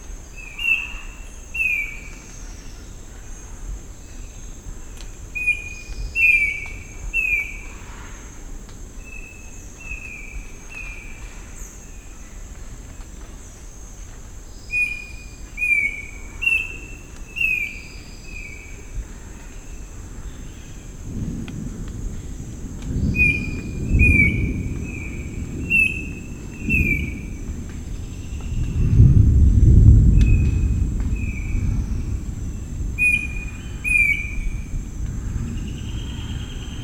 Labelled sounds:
Chestnut-backed Antbird (Poliocrania exsul)
- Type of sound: song